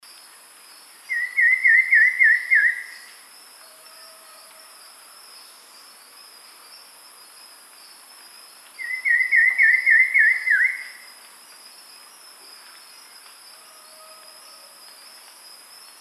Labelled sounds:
Rüppell's Robin-Chat (Cossypha semirufa)
- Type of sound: song
- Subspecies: intercedens
- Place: Taita Hills, Ngangao Forest, Kenya
- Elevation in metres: 1800
- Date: 2018-12-01 12:49